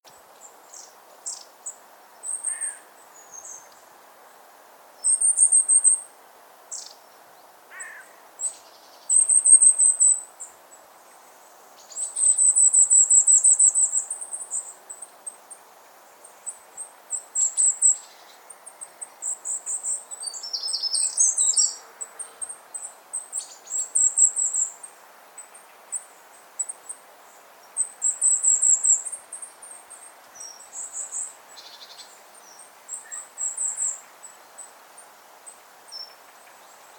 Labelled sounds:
Goldcrest (Regulus regulus)
- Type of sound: call
- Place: Geel, Antwerpen, Vlaanderen, Belgium
- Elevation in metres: 20
- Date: 2020-11-25 11:45